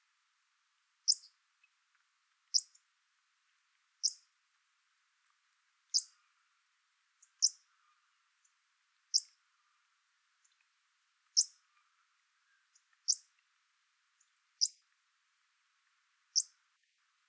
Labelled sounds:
Corn Bunting (Emberiza calandra)
- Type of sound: call
- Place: EDCF (near Heidesee), Brandenburg, Germany
- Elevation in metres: 30
- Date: 2021-01-24 13:12